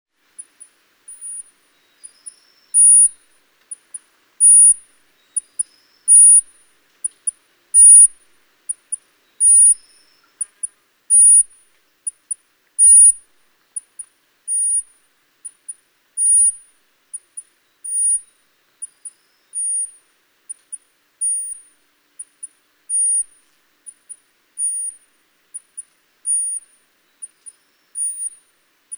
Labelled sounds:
Bornean Stubtail (Urosphena whiteheadi)
- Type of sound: song
- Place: Mount Kinabalu lower slopes, Bukit Ular trail, Sabah, Borneo, Malaysia
- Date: 2017-02-05 10:00